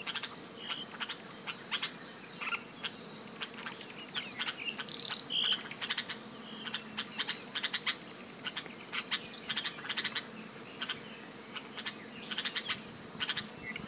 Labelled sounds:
Red-vented Bulbul (Pycnonotus cafer)